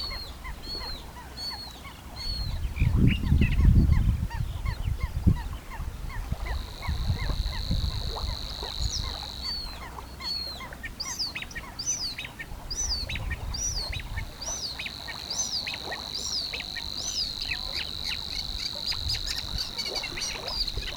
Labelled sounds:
Moustached Warbler (Acrocephalus melanopogon)
- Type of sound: song